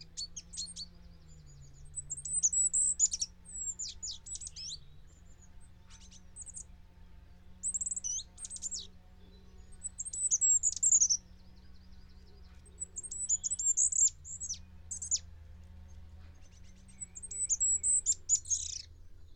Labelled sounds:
Goldcrest (Regulus regulus)